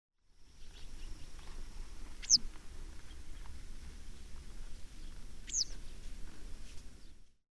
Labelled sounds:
Citrine Wagtail (Motacilla citreola)
- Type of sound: flight call
- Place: Muntasar Oasis, Dhofar Governorate, Oman
- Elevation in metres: 130
- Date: 2023-01-23 08:00